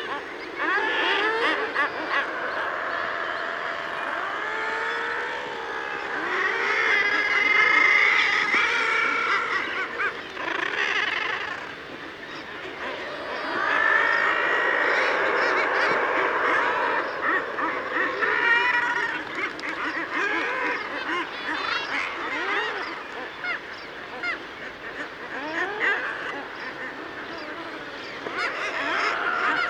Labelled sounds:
Common Murre (Uria aalge)